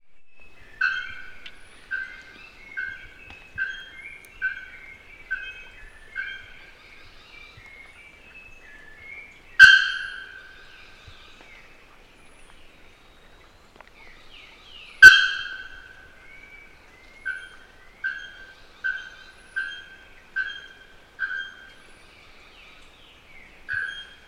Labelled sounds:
Bare-throated Bellbird (Procnias nudicollis)
- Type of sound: song
- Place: Parque Natural Augusto Rushi, São José dos Campos, SP, Brazil
- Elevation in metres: 750
- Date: 2020-08-24 09:00